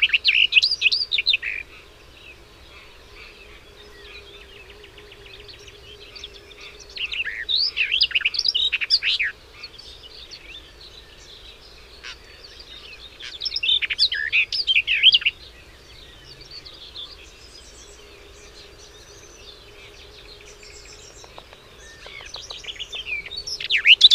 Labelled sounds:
Barred Warbler (Curruca nisoria)
- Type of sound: song